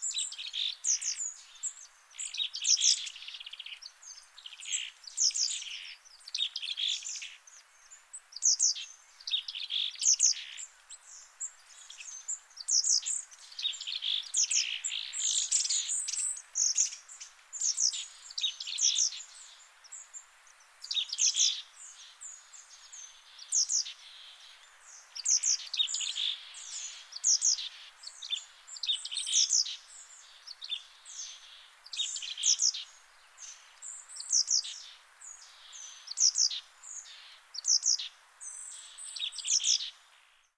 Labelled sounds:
Mexican Chickadee (Poecile sclateri)